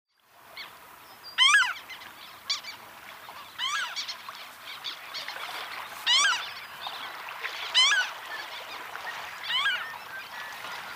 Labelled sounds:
Franklin's Gull (Leucophaeus pipixcan)
- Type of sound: flight call
- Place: Lostwood NWR, Burke County, North Dakota, United States
- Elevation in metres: 700
- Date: 2015-05-29 13:03